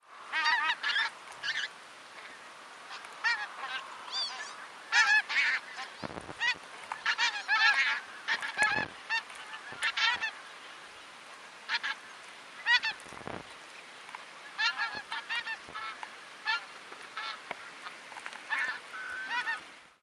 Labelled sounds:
Pink-footed Goose (Anser brachyrhynchus)
- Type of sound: call
- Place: North Norfolk District (near Langham), Norfolk, England, United Kingdom
- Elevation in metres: 30
- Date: 2019-09-22 07:00